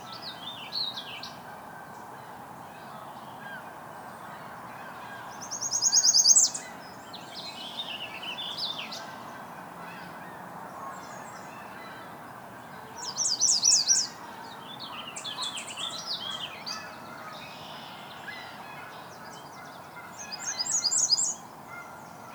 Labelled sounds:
American Redstart (Setophaga ruticilla)
- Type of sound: song